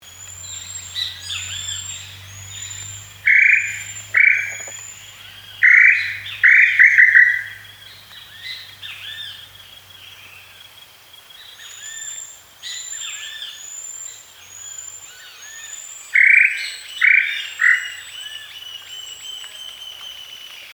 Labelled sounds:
Tataupa Tinamou (Crypturellus tataupa)
- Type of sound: song
- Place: Reserva Ecológica de Guapi Açu (REGUA), RJ, Brazil
- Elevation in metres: 30
- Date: 2017-09-06 06:00
- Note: About 30ft away on floor of early successional forest